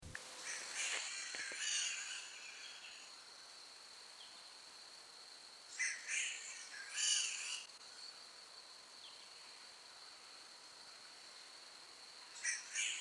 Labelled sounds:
Spotted Catbird (Ailuroedus maculosus)
- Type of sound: song
- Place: Mt. Spec, Townsville City, Queensland, Australia
- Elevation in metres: 650
- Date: 1998-12-07 09:10